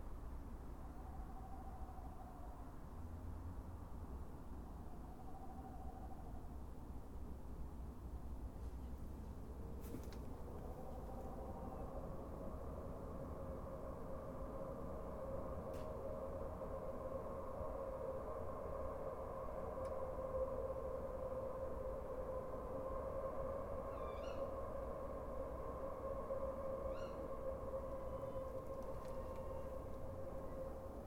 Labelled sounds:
Tawny Owl (Strix aluco)